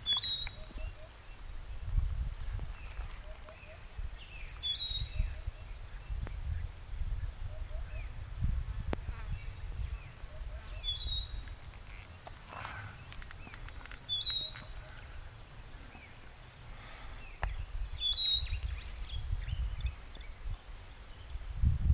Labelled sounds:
Rufous-naped Lark (Mirafra africana)
- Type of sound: call